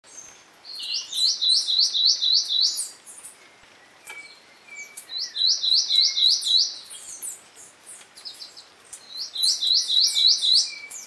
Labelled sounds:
Rufous-crowned Greenlet (Hylophilus poicilotis)
- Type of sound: song
- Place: Vila residencial usina GPS Copel, Antonina, Paraná, Brazil
- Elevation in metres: 130
- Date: 2017-11-06 11:36